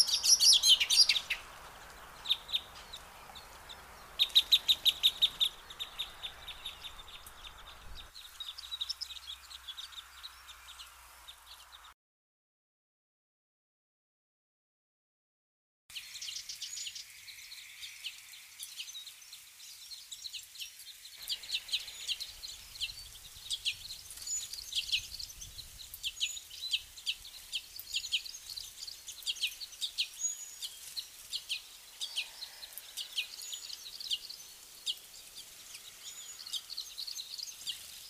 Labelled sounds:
Red Crossbill (Loxia curvirostra)